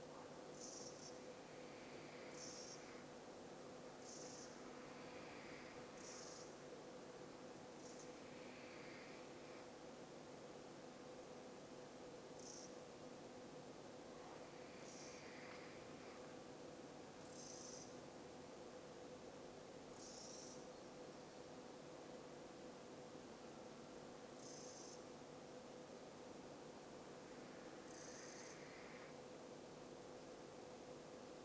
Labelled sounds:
Mistle Thrush (Turdus viscivorus)